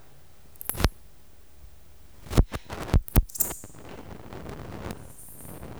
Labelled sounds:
Perez's Saddle Bush-cricke (Parasteropleurus perezii)
- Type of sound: calling song
- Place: Valencia, Playa de la Dehesas s.Valencia, Spain
- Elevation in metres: 10
- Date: 1980-09-27